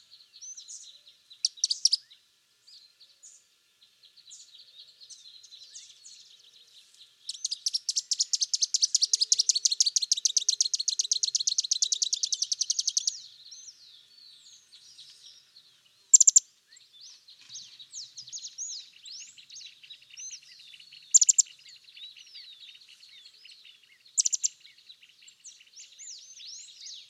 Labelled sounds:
White-bellied Tyrannulet (Serpophaga munda)
- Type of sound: song